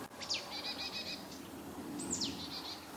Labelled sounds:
Marsh Tit (Poecile palustris)
- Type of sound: call
- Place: Brenna, Provincia di Como, Lombardia, Italy
- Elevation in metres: 280
- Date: 2016-12-30 11:49
- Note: I removed background noise, by using Audacity: "Noise Removal"